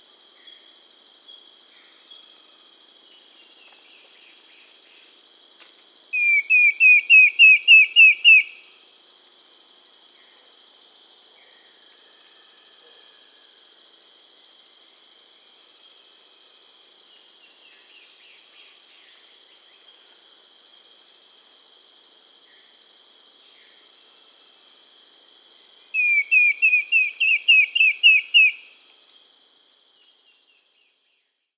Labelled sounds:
Sooty Antbird (Percnostola fortis)
- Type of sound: song